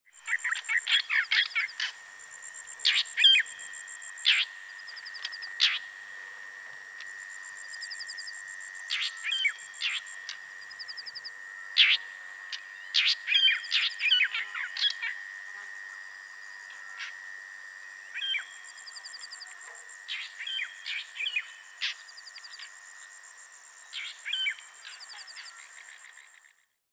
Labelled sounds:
Fork-tailed Drongo (Dicrurus adsimilis)
- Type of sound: call
- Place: Chitunta plain, Mwinilunga, North-Western province, Zambia
- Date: 2019-09-23 16:30
- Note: Drongo chasing a Wahlberg's Eagle